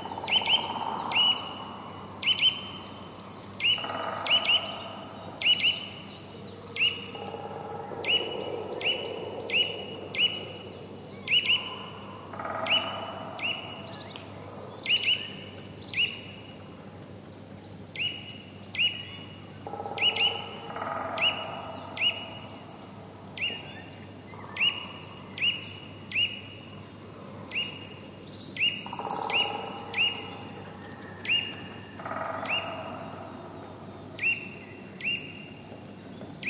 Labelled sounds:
Black Woodpecker (Dryocopus martius)
- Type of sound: drumming